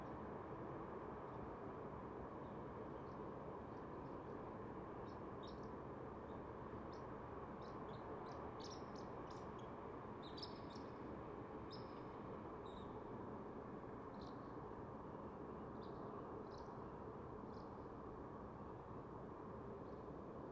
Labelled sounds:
Eurasian Woodcock (Scolopax rusticola)